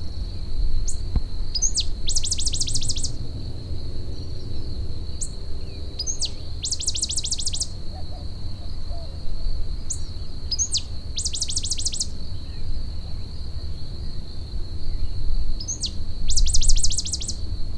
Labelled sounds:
Bridled Sparrow (Peucaea mystacalis)
- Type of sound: song